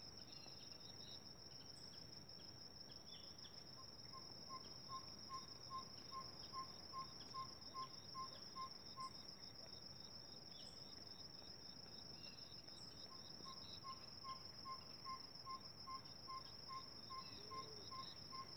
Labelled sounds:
Ferruginous Pygmy Owl (Glaucidium brasilianum)
- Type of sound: song